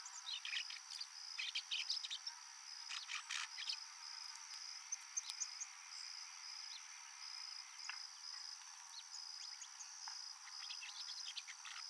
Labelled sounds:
Lark Sparrow (Chondestes grammacus)
- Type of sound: song